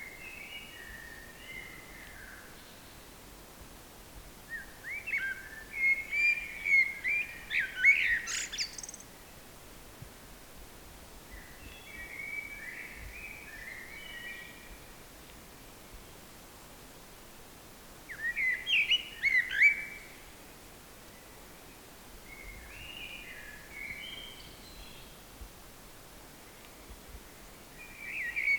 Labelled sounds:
Common Blackbird (Turdus merula)
- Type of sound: song